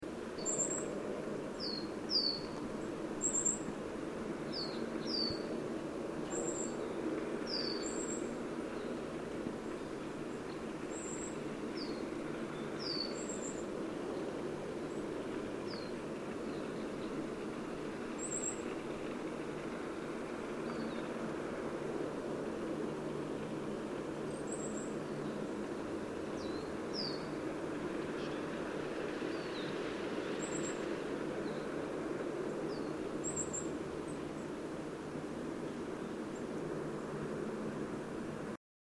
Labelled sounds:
Coal Tit (Periparus ater)
- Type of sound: call
- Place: Chamrousse, Isère, Auvergne-Rhône-Alpes, France
- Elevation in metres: 1700
- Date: 2018-12-31 08:00